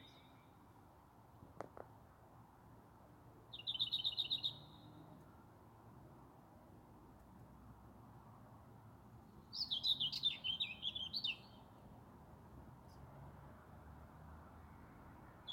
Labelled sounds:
Common Whitethroat (Curruca communis)
- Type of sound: song